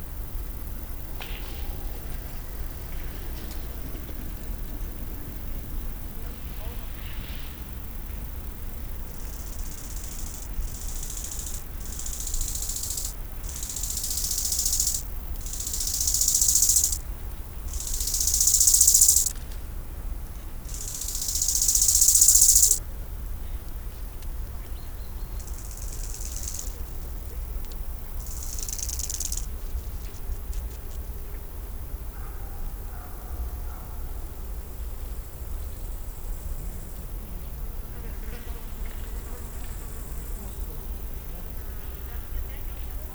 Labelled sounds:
Chorthippus biguttulus
- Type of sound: courtship song